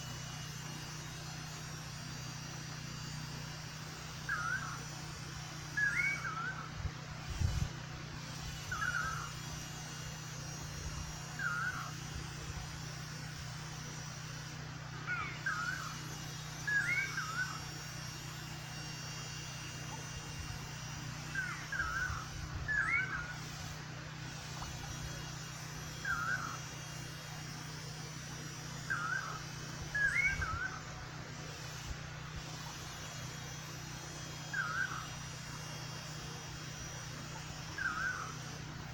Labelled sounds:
Lance-tailed Manakin (Chiroxiphia lanceolata)
- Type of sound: song